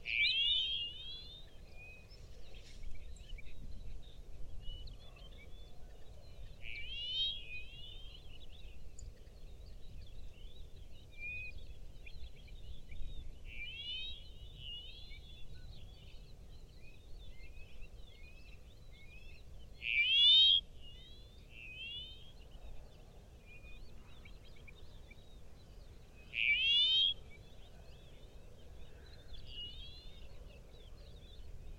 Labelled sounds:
Dupont's Lark (Chersophilus duponti)